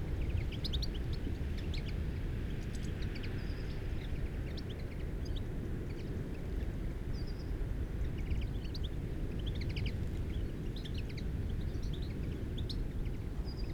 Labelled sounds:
European Goldfinch (Carduelis carduelis)